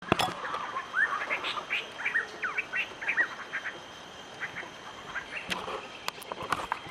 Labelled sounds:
Rufous-backed Wren (Campylorhynchus capistratus)
- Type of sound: song
- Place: Parque Nacional Montecristo, Metapan, Santa Ana, El Salvador
- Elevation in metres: 800
- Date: 2013-04-13 07:27